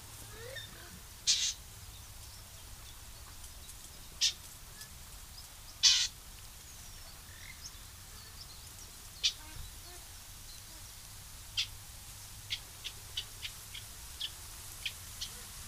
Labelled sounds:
African Reed Warbler (Acrocephalus baeticatus)